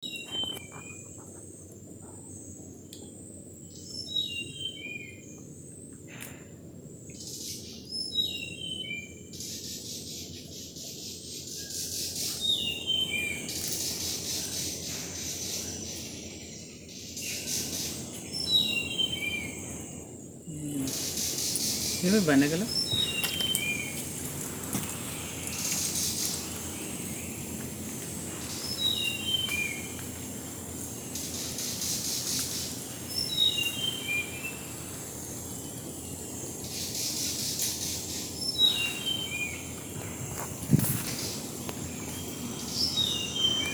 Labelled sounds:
Mangrove Blue Flycatcher (Cyornis rufigastra)
- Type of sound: song
- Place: Matang Perak, Kuala Sepatang, Peninsular Malaysia, Malaysia
- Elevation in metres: 10
- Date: 2019-06-01 13:00